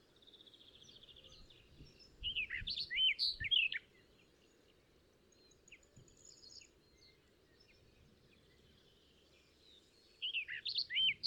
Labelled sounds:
Barred Warbler (Curruca nisoria)
- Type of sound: song
- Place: Gmina Kórnik (near Czmoniec), Poznański, Wielkopolskie, Poland
- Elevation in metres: 60
- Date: 2018-06-03 07:30